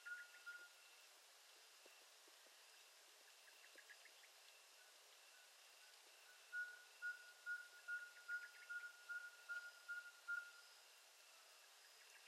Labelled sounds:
Colima Pygmy Owl (Glaucidium palmarum)
- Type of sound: song